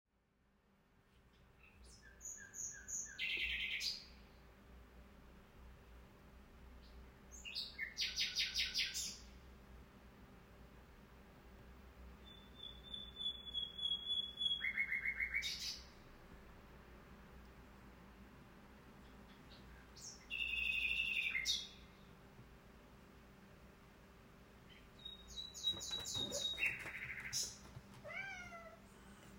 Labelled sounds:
Common Nightingale (Luscinia megarhynchos)
- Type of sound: song
- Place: S Karlshorst /Wandlitzstr. (near Berlin), Berlin, Germany
- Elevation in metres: 40
- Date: 2023-05-04 00:00